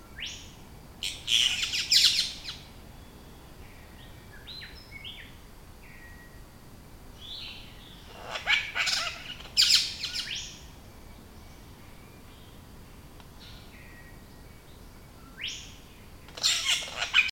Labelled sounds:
Tooth-billed Bowerbird (Scenopoeetes dentirostris)
- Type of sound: song